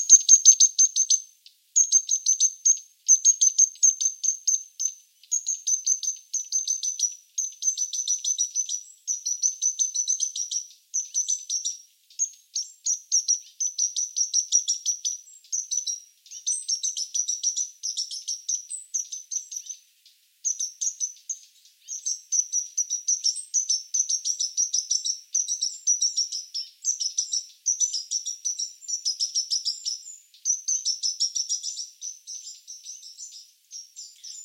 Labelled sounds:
Thorn-tailed Rayadito (Aphrastura spinicauda)
- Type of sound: call
- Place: Estación Biológica Senda Darwin, Chiloé, Los Lagos, Chile
- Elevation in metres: 30
- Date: 2015-04-22 08:00